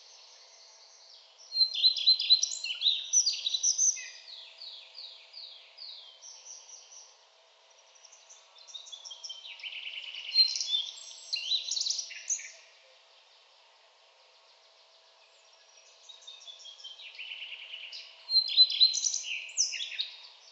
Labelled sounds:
Common Redstart (Phoenicurus phoenicurus)
- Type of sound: song